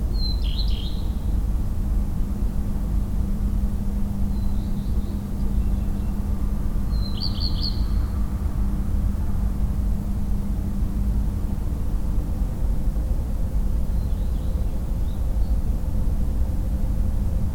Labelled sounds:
Common Redstart (Phoenicurus phoenicurus)
- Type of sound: song